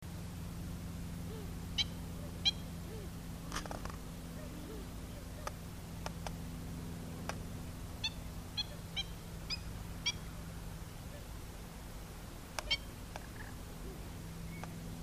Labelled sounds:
Black-winged Stilt (Himantopus himantopus)
- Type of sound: alarm call
- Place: Langvlei, Wilderness, S Cape, South Africa
- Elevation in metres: 8
- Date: 2011-05-10